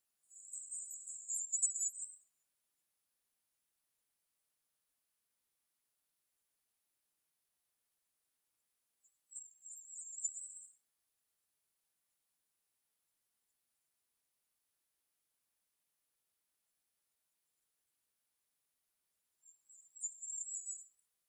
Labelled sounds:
Golden-crowned Kinglet (Regulus satrapa)
- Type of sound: song
- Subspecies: apache
- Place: Klondike River Campground, Canada
- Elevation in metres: 360
- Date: 2018-06-23 06:00
- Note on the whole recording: Recording heavily scrubbed. High pass filter at 7000 kHz and judicious isolation of GCKI vocalizations